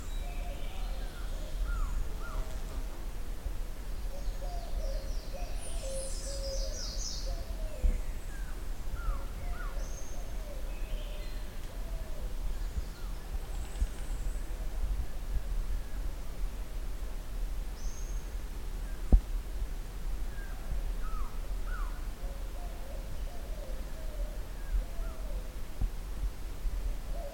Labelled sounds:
Collared Trogon (Trogon collaris)
- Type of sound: song
- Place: Cusuco National Park, Honduras
- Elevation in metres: 650
- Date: 2016-03-15 08:00